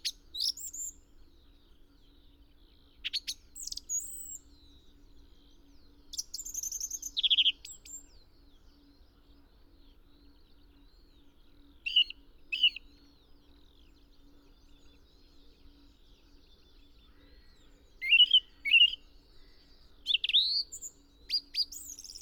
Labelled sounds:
Song Thrush (Turdus philomelos)
- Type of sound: song